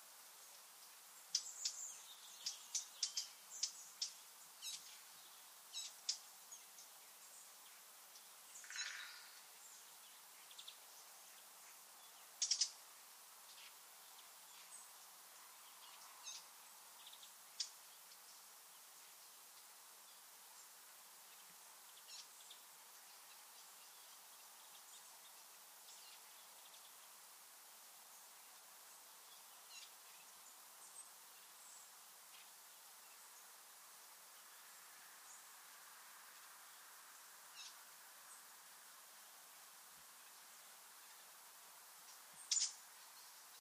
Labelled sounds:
Eurasian Blackcap (Sylvia atricapilla)
- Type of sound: call